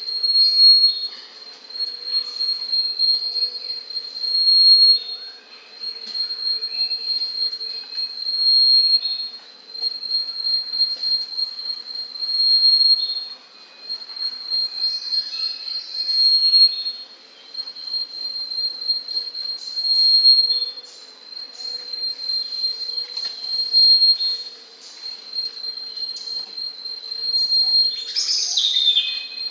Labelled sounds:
Fernwren (Oreoscopus gutturalis)
- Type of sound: song